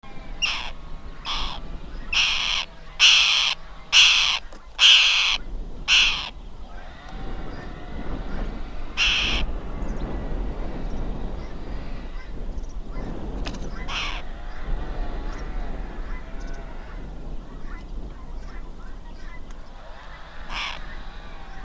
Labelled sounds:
Black-winged Kite (Elanus caeruleus)
- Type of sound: call, flight call
- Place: espartinas, sevilla, andalucía, Spain
- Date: 2017-01-07